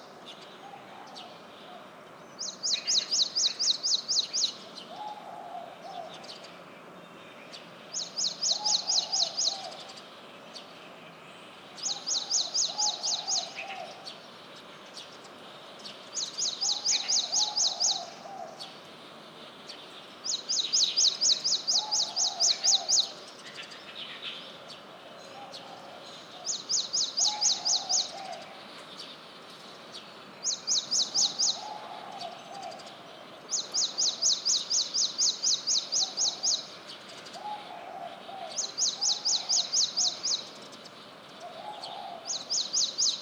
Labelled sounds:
Japanese Tit (Parus minor)
- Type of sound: song